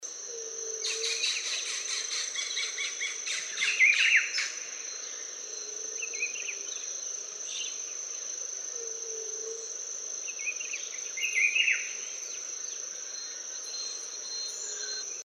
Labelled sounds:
Black-headed Saltator (Saltator atriceps)
- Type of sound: flight call
- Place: Paval, Chiapas, Mexico
- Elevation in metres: 500
- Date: 2015-03-29 08:23
- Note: one call in flight